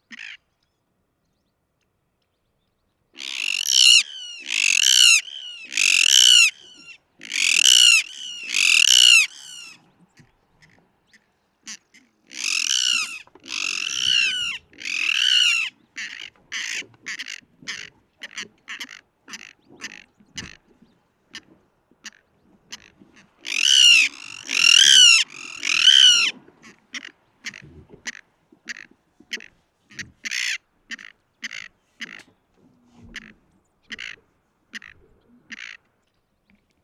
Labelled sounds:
Rouget's Rail (Rougetius rougetii)
- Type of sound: song